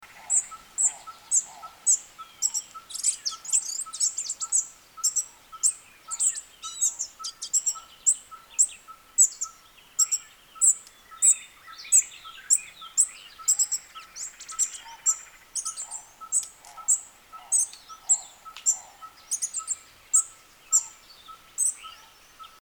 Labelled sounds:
African Dusky Flycatcher (Muscicapa adusta)
- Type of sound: song
- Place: Lavushi Manda NP, Muchinga Province, Zambia
- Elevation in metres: 1300
- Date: 2023-09-02